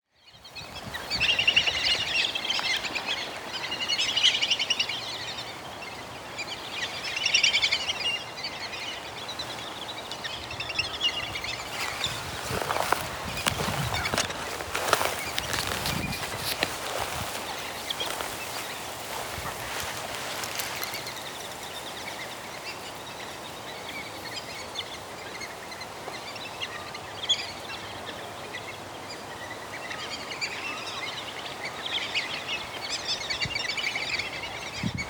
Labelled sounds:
Black-bellied Whistling Duck (Dendrocygna autumnalis)
- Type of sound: call, song
- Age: adult
- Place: Estero Llano Grande State Park, Weslaco, Hidalgo, Texas, United States
- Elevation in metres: 20
- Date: 2022-02-19 14:46
- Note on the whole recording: natural vocalizations from about 75 birds on a pond